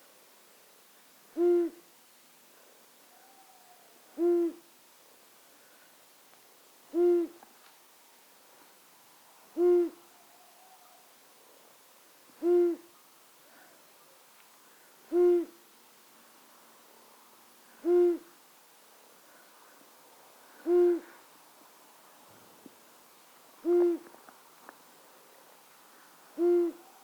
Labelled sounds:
Long-eared Owl (Asio otus)
- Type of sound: song